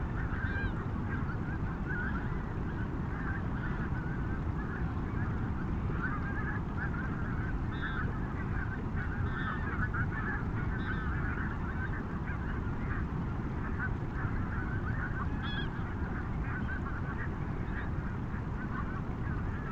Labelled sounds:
Pink-footed Goose (Anser brachyrhynchus)